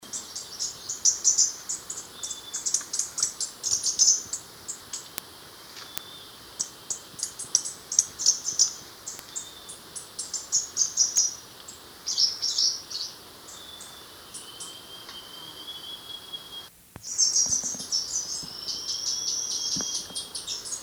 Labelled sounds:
Three-striped Warbler (Basileuterus tristriatus)
- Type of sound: chatter
- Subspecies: baezae
- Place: Napo: Cord. de los Guacamayos (1700-1800 m), Ecuador
- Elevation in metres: 1700
- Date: 1994-01-08 12:00